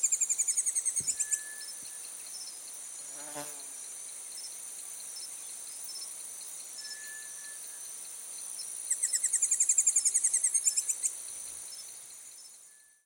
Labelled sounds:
Green-tailed Goldenthroat (Polytmus theresiae)
- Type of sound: song